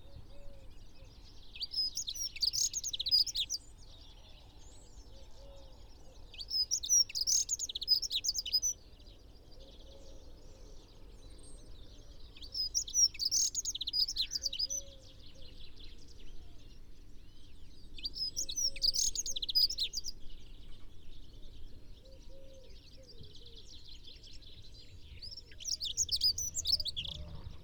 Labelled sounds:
Dunnock (Prunella modularis)
- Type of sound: song